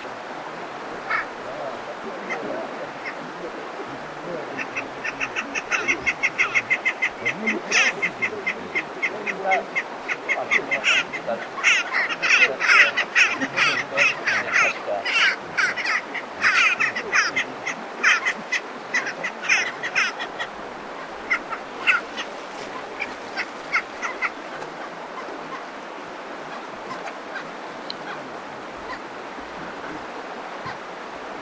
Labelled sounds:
Daurian Jackdaw (Coloeus dauuricus)
- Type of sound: call
- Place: Bei Zha Forest Reserve, Qinghai, China
- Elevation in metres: 4000
- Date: 2014-07-08 08:00